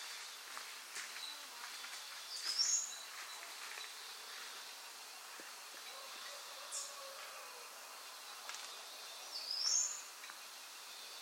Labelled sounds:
Canebrake Wren (Cantorchilus zeledoni)
- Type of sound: song
- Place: Reserva Forestal De Fortuna, Gualaca, Chiriqui, Panama
- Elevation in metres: 1200
- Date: 2012-08-23 09:30